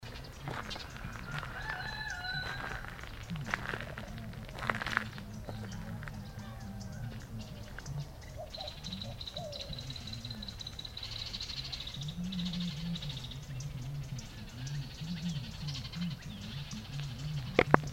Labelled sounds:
Baltimore Oriole (Icterus galbula)
- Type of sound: alarm call
- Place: Laguna Villa Royal, Caserío La Paz, Honduras
- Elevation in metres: 1000
- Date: 2015-11-28 06:30